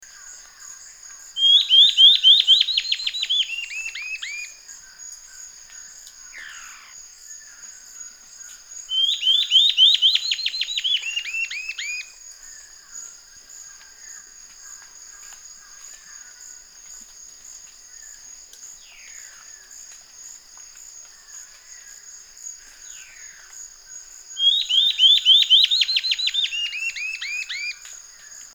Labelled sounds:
White-cheeked Antbird (Gymnopithys leucaspis)
- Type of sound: song
- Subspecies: leucaspis
- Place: Mitu, Vaupes, Colombia
- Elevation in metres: 190
- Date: 2011-06-14 09:00
- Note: song from one of two-three birds away from an antswarm